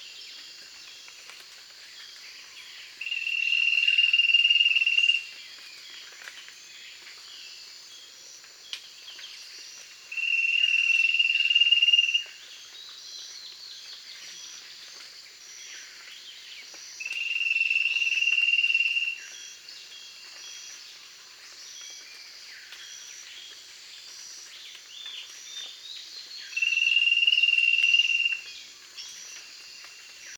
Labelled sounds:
Trilling Gnatwren (Ramphocaenus melanurus)
- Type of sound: song